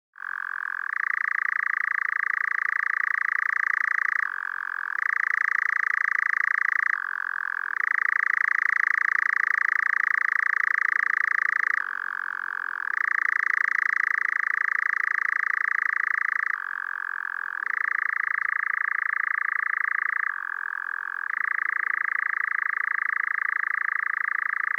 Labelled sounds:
European Nightjar (Caprimulgus europaeus)
- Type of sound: Song
- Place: Klevaberget, Mölltorp, Västergötland, Sweden
- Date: 2010-06-05 01:25